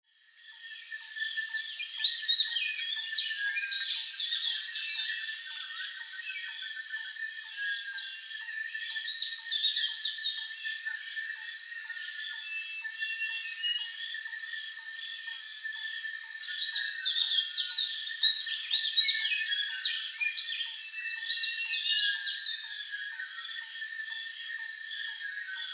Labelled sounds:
Green Crombec (Sylvietta virens)
- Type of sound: song
- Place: Kanyanchu, Kibale Forest, Uganda
- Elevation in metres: 1400
- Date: 2015-03-05 06:13
- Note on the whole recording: Two individuals singing. Habitat: primary evergreen forest